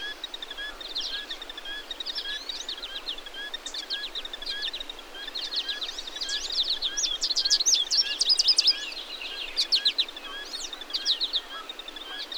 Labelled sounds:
Killdeer (Charadrius vociferus)
- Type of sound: call